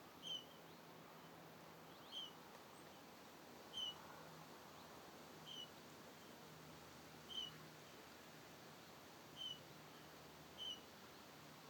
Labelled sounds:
Eurasian Bullfinch (Pyrrhula pyrrhula)
- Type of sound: song
- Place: Near Brackley, Northamptonshire, England, United Kingdom
- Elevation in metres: 135
- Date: 2015-09-09 13:20
- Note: The song continued for several minutes from within a thick hawthorn hedge. Recorded by Allan Dick using the ChirpOMatic iPhone app